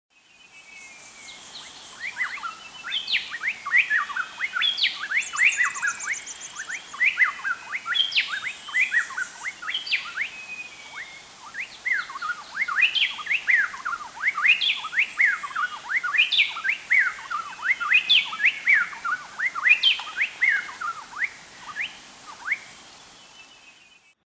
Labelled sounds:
Plain-tailed Wren (Pheugopedius euophrys)
- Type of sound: song
- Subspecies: euophrys
- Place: Pichincha: 1-4 km SSW of Tandayapa, Ecuador
- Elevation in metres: 2200